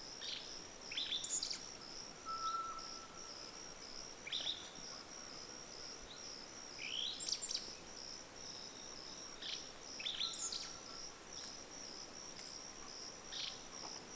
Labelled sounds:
Thicket Tinamou (Crypturellus cinnamomeus)
- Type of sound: song